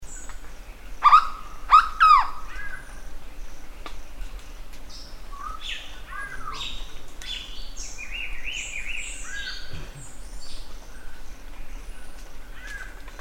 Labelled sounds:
Hooded Berryeater (Carpornis cucullata)
- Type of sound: song
- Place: Macaé de Cima, Nova Friburgo, RJ, Brazil
- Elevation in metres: 1300
- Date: 2014-10-04 12:30
- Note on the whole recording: Extended cut of song from bird very close to heavily wooded roadside, as well as to birding group with leader occasionally whistling back its song